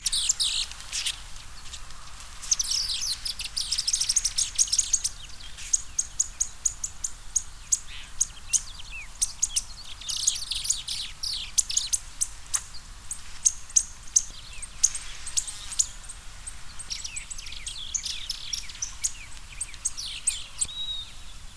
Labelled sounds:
Shrike-like Tanager (Neothraupis fasciata)
- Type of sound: call
- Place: Chapada dos Guimaraes, Mato Grosso, Brazil
- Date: 2005-07-20 07:30
- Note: ID certainty 100%. (Archiv. tape 371 side B track 36 seq. A)